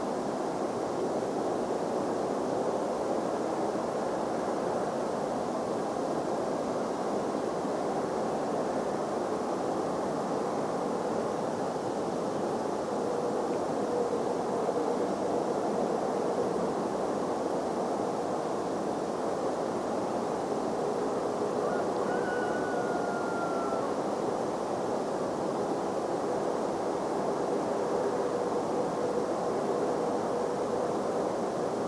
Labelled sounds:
Eurasian Bittern (Botaurus stellaris)
- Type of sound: nocturnal flight call